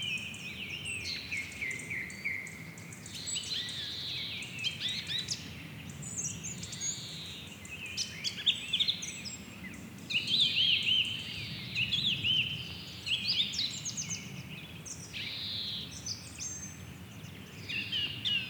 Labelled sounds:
Song Thrush (Turdus philomelos)
- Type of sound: song